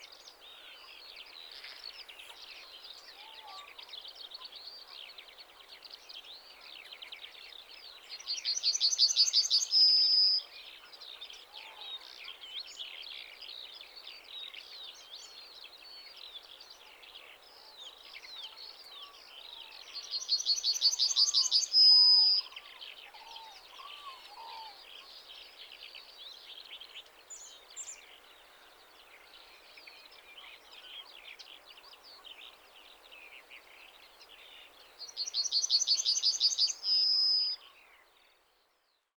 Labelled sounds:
Yellowhammer (Emberiza citrinella)
- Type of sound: song